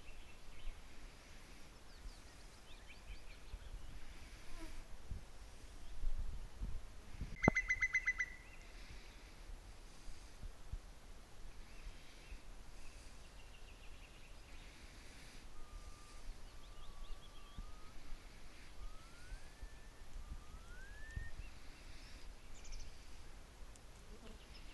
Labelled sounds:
Eurasian Whimbrel (Numenius phaeopus)